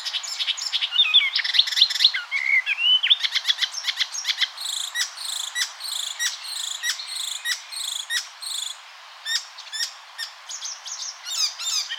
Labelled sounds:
Icterine Warbler (Hippolais icterina)
- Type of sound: song